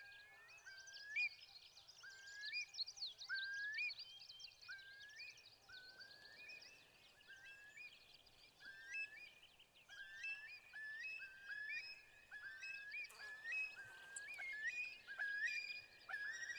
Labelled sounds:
Eurasian Curlew (Numenius arquata)